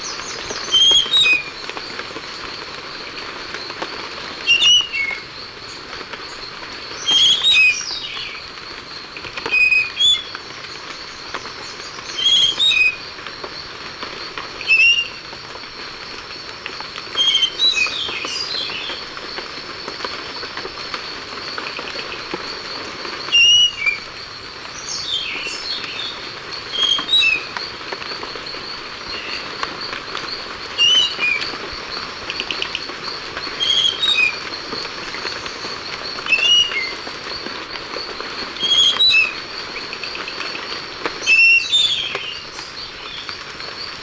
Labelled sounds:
Speckled Nightingale-Thrush (Catharus maculatus)
- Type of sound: song